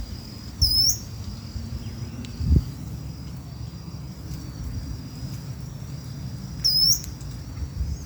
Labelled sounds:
Ochre-lored Flatbill (Tolmomyias flaviventris)
- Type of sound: call
- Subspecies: flaviventris
- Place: Rio João Mendes, Niterói, Rio de Janeiro, Brazil
- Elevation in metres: 0
- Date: 2019-08-28 17:15